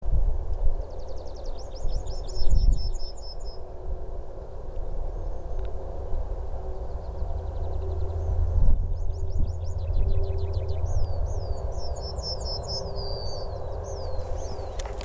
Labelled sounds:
Pine Bunting (Emberiza leucocephalos)
- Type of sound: song
- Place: Noyabrsk, Gorod Noyabr'sk, Yamalo-Nenetskiy, Russian Federation
- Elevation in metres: 110
- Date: 2018-06-11 04:30